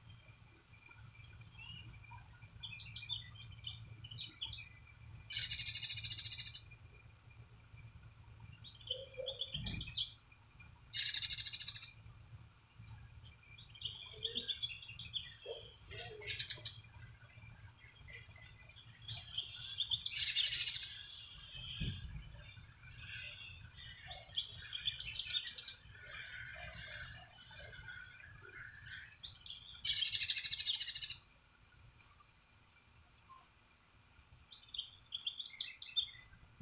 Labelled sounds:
Violaceous Euphonia (Euphonia violacea)